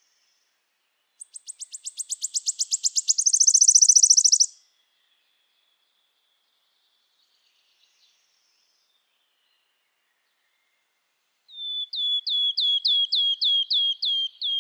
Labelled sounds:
Wood Warbler (Phylloscopus sibilatrix)
- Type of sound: song